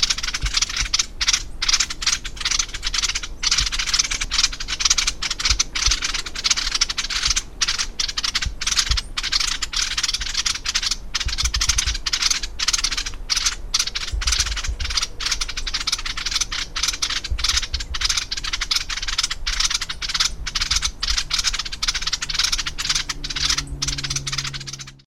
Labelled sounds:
Peruvian Wren (Cinnycerthia peruana)
- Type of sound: call